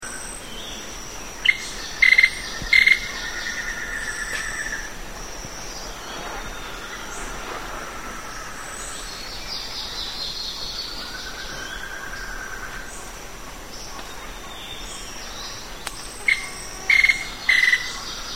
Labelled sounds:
Flammulated Bamboo Tyrant (Hemitriccus flammulatus)
- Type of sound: call
- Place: Andrew's Camp, Noel Kempff Mercado NP, Santa Cruz, Bolivia
- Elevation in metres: 200
- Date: 1994-03-06 8:00
- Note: Certainty: 99%. In muddy and open forest